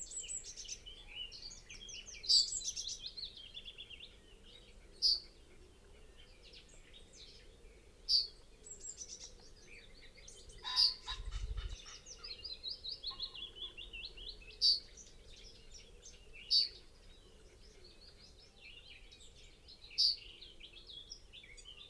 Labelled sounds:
Yellowhammer (Emberiza citrinella)
- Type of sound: call